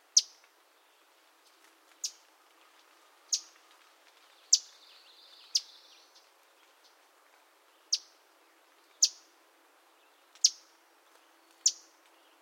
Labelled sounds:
Chestnut-sided Warbler (Setophaga pensylvanica)
- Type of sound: alarm call
- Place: Searsport, ME, United States
- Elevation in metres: 10
- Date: 2010-07-11 07:00